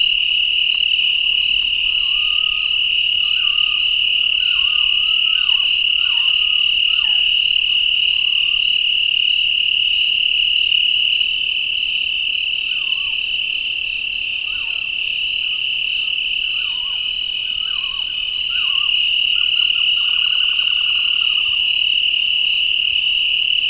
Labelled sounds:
Western Screech Owl (Megascops kennicottii)
- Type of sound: call
- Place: Windy Gap, San Gabriel Mountains, Los Angeles County, California, United States
- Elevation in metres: 1600
- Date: 2018-09-21 22:50
- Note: Recorded in a canyon with chaparral on the south-facing slope and forest on the north-facing slope. The owl was on the north-facing slope and it responded to playback of a spotted owl recording.. Loud insects are also audible. Equipment: Sony PCM-M10 recorder and a Sennheiser ME67 microphone. Edits: trimmed and normalized to -3 dB